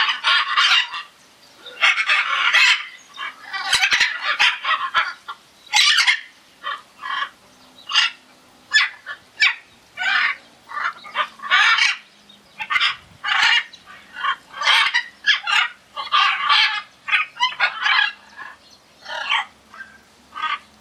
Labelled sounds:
Blue-and-yellow Macaw (Ara ararauna)
- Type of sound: song